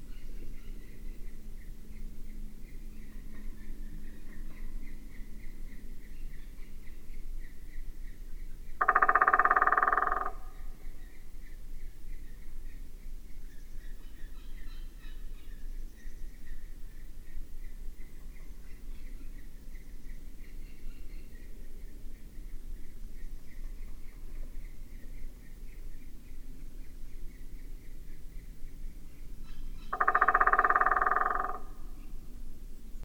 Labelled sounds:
White-backed Woodpecker (Dendrocopos leucotos)
- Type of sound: drumming